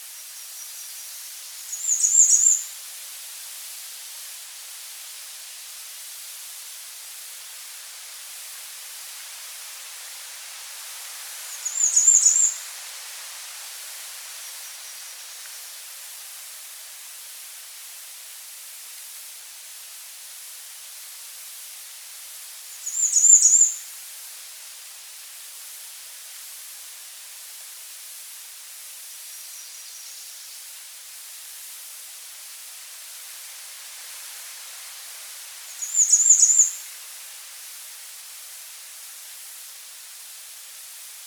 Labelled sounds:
Bay-breasted Warbler (Setophaga castanea)
- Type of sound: song